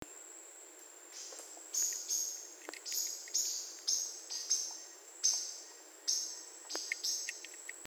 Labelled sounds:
Plain-brown Woodcreeper (Dendrocincla fuliginosa)
- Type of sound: call
- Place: Portel, state of Pará., Brazil
- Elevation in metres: 70
- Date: 2021-09-17 06:00